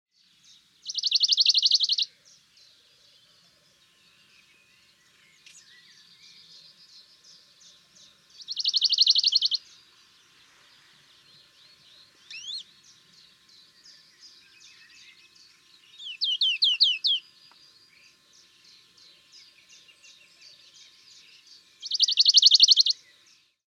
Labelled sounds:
Western Bonelli's Warbler (Phylloscopus bonelli)
- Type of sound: call, song, interaction calls
- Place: Le Dévoluy, Hautes-Alpes, Provence-Alpes-Côte d'Azur, France
- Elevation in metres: 1000
- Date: 2011-05-17